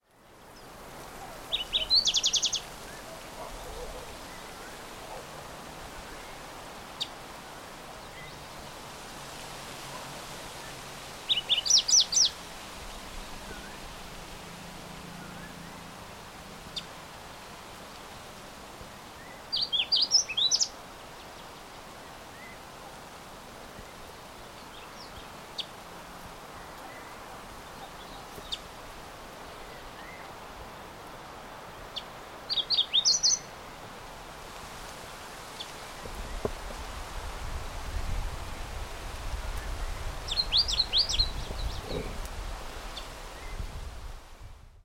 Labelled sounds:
Bianchi's Warbler (Phylloscopus valentini)
- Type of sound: call, song
- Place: Erlang, Sichuan, China
- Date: 2015-05-25 07:30
- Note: Song with a few quiet 'chiu' notes interspersed. In alpine shrubbery close to track just beyond pass at Er Lang